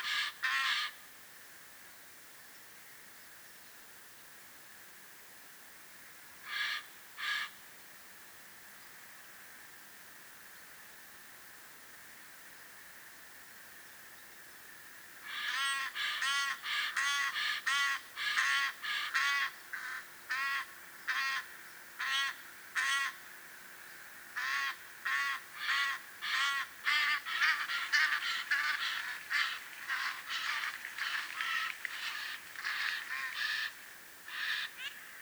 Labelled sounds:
Egyptian Goose (Alopochen aegyptiaca)
- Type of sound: call